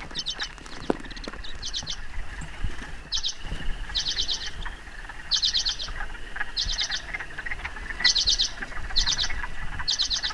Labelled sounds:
Common Redpoll (Acanthis flammea)